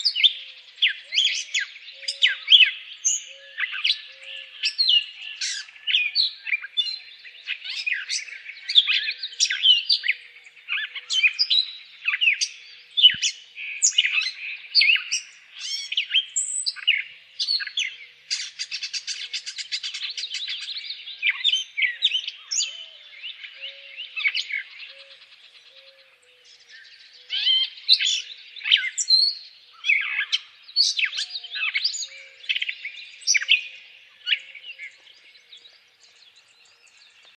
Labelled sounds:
Grey Catbird (Dumetella carolinensis)
- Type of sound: song